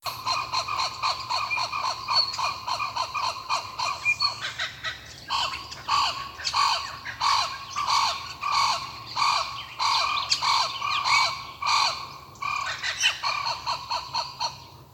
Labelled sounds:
Blue-winged Kookaburra (Dacelo leachii)
- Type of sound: call, duet
- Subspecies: cervina
- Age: adult
- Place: Holmes, Darwin Municipality, Northern Territory, Australia
- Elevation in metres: 10
- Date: 2021-07-11 08:26